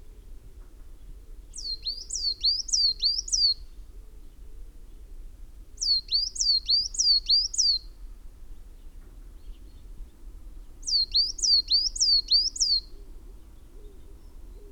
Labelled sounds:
Coal Tit (Periparus ater)
- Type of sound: song